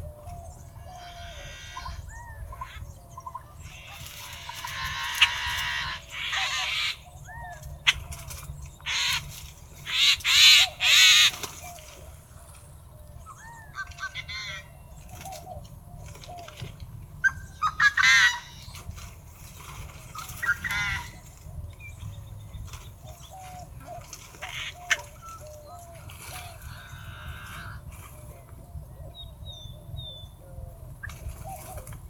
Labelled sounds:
Yellow-headed Blackbird (Xanthocephalus xanthocephalus)